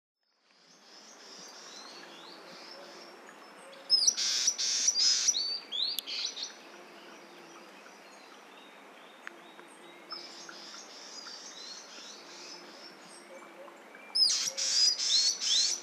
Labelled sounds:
Rufous-tailed Antbird (Drymophila genei)
- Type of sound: song
- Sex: female, male
- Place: Delfim Moreira, Delfim Moreira, Minas Gerais, Brazil
- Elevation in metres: 1800
- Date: 2015-01-18 11:00